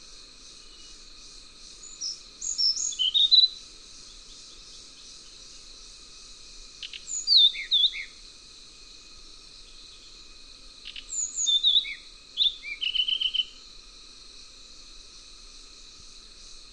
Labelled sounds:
Blue-throated Blue Flycatcher (Cyornis rubeculoides)
- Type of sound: song